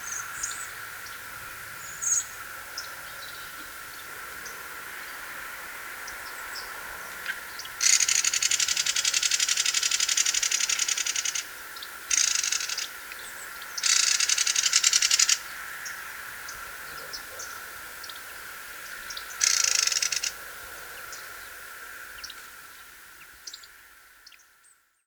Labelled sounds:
Mistle Thrush (Turdus viscivorus)
- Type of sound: call